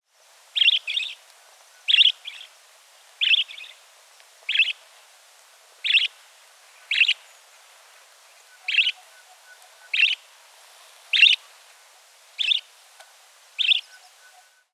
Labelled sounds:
Budgerigar (Melopsittacus undulatus)
- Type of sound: call
- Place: Sturt NP, Olive Downs area, New South Wales, Australia
- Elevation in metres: 190
- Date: 2020-08-26 07:30